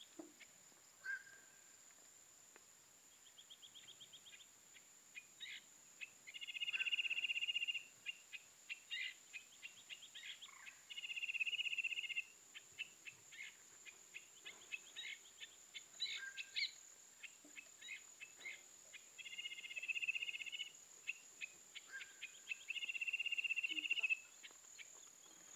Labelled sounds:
Reed Parrotbill (Calamornis heudei)
- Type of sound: song
- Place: Hengsha Island, Shanghai, Chongming, China
- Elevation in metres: 0
- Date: 2019-09-02 08:28